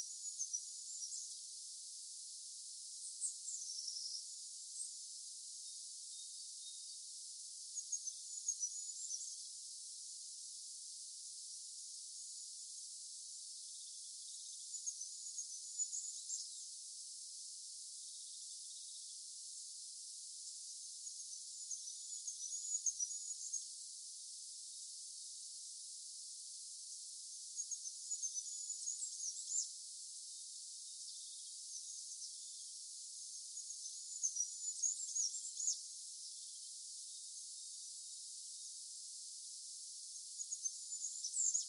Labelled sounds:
Goldcrest (Regulus regulus)
- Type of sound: song